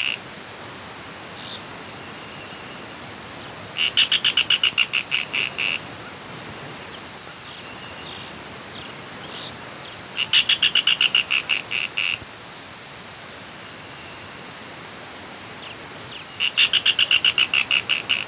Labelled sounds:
White-bellied Spinetail (Mazaria propinqua)
- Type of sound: song